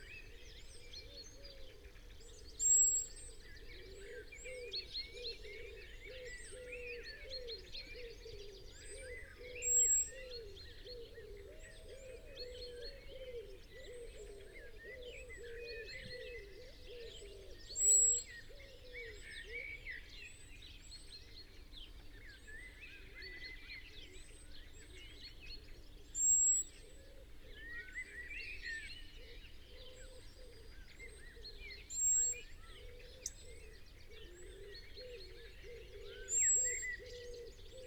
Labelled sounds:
Common Blackbird (Turdus merula)
- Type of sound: call
- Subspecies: merula
- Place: Ryedale District (near Helperthorpe), North Yorkshire, England, United Kingdom
- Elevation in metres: 80
- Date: 2021-06-04 05:20